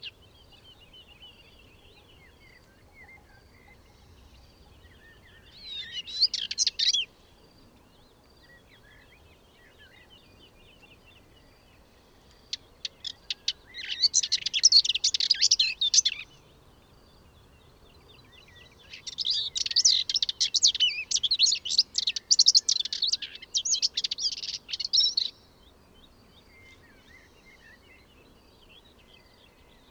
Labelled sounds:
Eastern Subalpine Warbler (Curruca cantillans)
- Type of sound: song